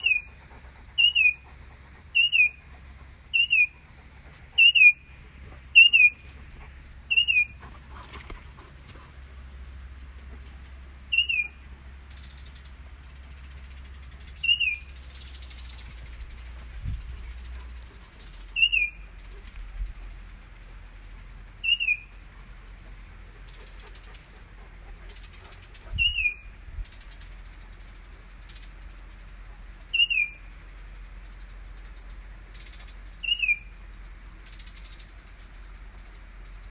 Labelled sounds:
White-breasted Wood Wren (Henicorhina leucosticta)
- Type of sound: call
- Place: Bioparque Mariposario Bonita Farm, Dosquebradas, Risaralda, Colombia
- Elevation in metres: 1400
- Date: 2019-06-03 08:30